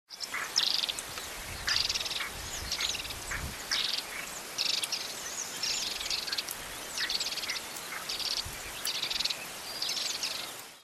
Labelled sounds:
Mediterranean Short-toed Lark (Alaudala rufescens)
- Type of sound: call
- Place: Doñana, Andalusia, Spain
- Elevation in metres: 0
- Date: 2013-03-28